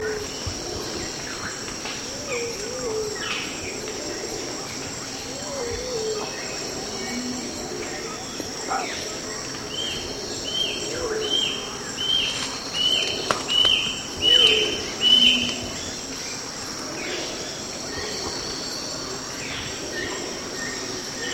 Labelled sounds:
Wallace's Fruit Dove (Ptilinopus wallacii)
- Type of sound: song
- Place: Kai Besar, Indonesia
- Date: 1998-03-26